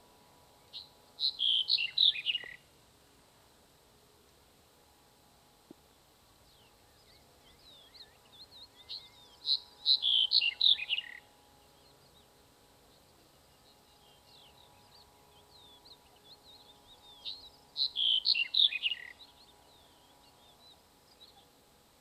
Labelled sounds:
Black-headed Bunting (Emberiza melanocephala)
- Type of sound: song